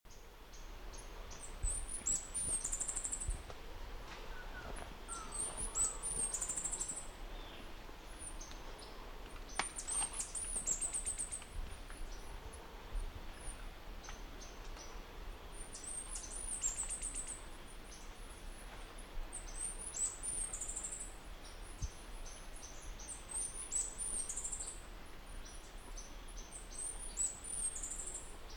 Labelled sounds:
Chestnut-capped Brushfinch (Arremon brunneinucha)
- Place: SFF Otún Quimbaya, vereda La Suiza, Colombia
- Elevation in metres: 1950
- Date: 2001-07-08